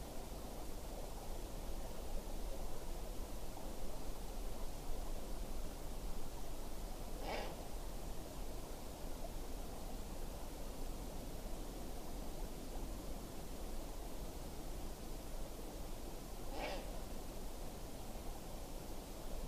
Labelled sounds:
Eurasian Eagle-Owl (Bubo bubo)